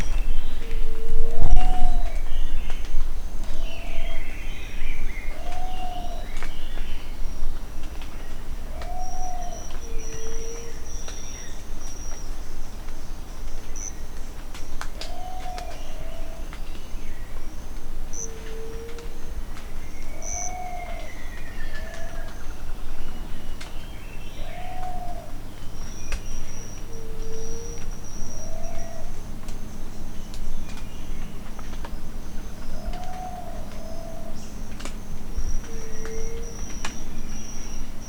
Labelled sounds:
Short-billed Pigeon (Patagioenas nigrirostris)
- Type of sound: song
- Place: Pooks Hill Lodge (near Springfield), Cayo District, Belize
- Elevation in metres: 90
- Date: 2023-04-21 07:30